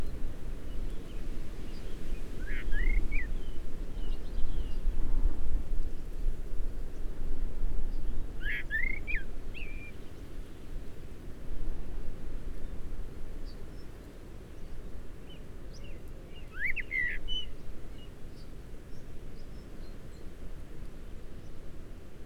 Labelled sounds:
Common Blackbird (Turdus merula)
- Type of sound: song
- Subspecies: merula
- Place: Ryedale District, (near Helperthorpe), North Yorkshire, England, United Kingdom
- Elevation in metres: 80
- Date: 2019-03-17 06:47